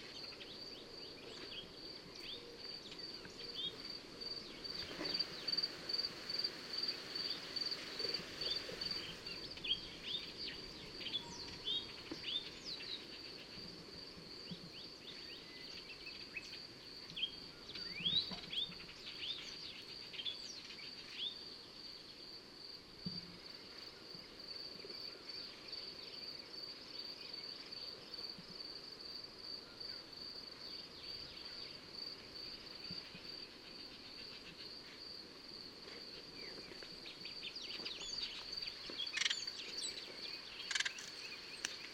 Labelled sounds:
Hooded Oriole (Icterus cucullatus)
- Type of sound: dawn song